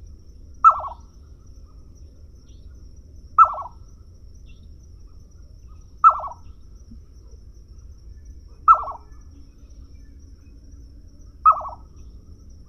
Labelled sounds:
Jerdon's Nightjar (Caprimulgus atripennis)
- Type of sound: call